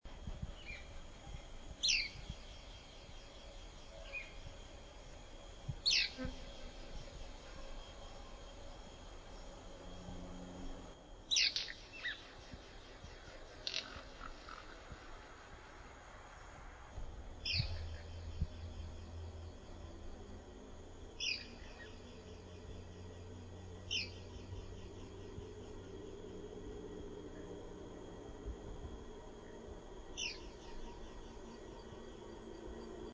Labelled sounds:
White-bearded Manakin (Manacus manacus)
- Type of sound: call
- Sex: female, male
- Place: Benevides, Pará, Brazil
- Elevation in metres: 30
- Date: 2002-08-11 14:00
- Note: Calls of 1-2 male manakins in a lek during a female visit. Secondary forest in sandy soil, near a road